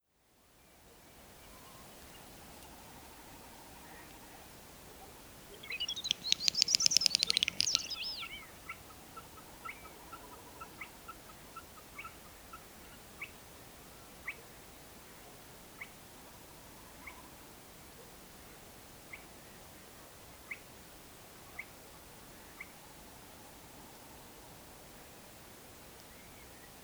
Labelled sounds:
Great Snipe (Gallinago media)
- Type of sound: song
- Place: Rämsi, Elva Parish, Tartu maakond, Estonia
- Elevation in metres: 30
- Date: 2020-04-27 22:00